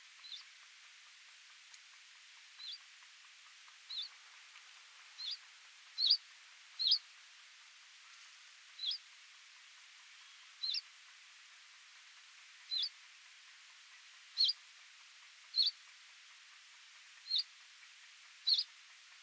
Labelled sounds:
Common Chiffchaff (Phylloscopus collybita)
- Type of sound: call
- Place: Strijensas, ZH, Netherlands
- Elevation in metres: 1
- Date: 2010-09-23 14:00
- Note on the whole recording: atypical call (shows 'plasticity' ?)